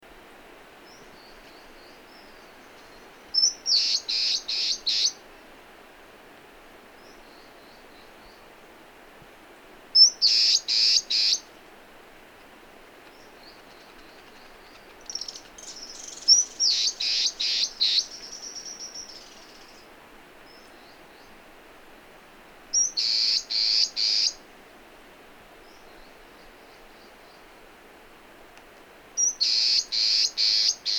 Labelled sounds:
Rufous-tailed Antbird (Drymophila genei)
- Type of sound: song
- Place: Parna Caparaó, Alto Caparaó, Minas Gerais, Brazil
- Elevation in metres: 1850
- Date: 2014-07-03 10:00